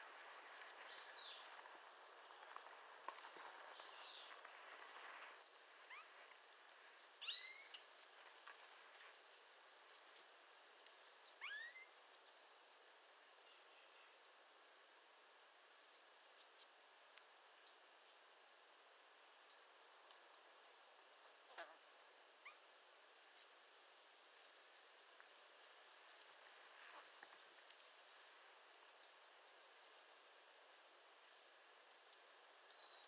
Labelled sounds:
Eared Quetzal (Euptilotis neoxenus)